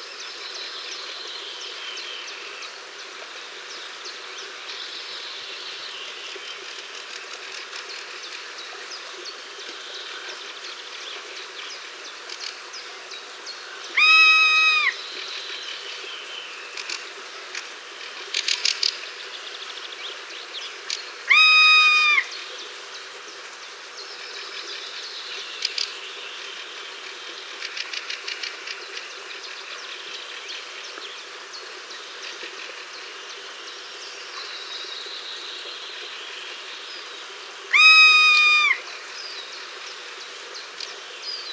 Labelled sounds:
Rough-legged Buzzard (Buteo lagopus)